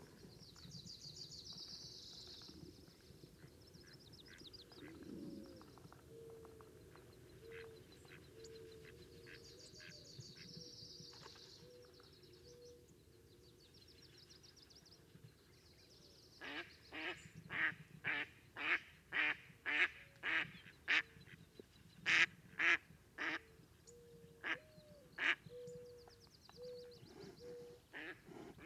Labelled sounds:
Mexican Duck (Anas diazi)
- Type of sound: call